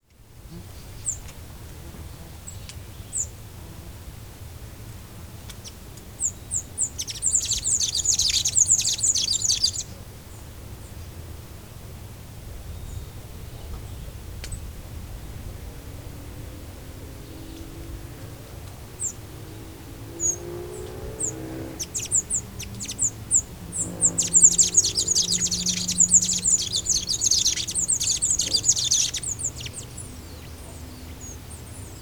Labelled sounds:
Burnished-buff Tanager (Stilpnia cayana)
- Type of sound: call, song
- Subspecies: chloroptera
- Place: Serra dos Cocais, Valinhos, São Paulo, Brazil
- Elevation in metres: 800
- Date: 2020-08-30 10:00